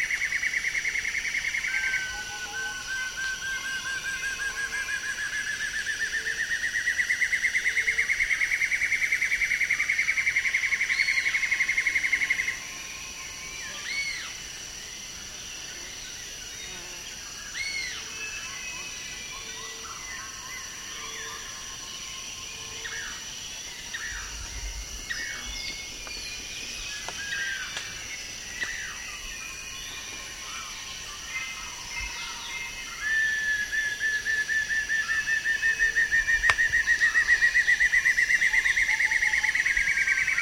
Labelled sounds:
Black-and-yellow Broadbill (Eurylaimus ochromalus)
- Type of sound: song